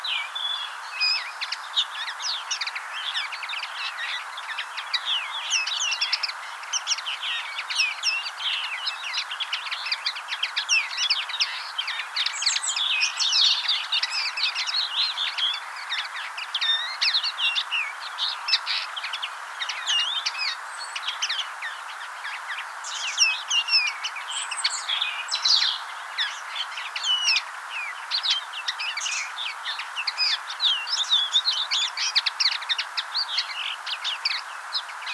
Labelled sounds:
Common Linnet (Linaria cannabina)
- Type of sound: call, song
- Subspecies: cannabina
- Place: Fingal, County Dublin, Ireland
- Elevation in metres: 0
- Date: 2017-11-04 09:00
- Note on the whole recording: continuous (sub-)song and calls of a winter flock of about 100 linnets perched in a tree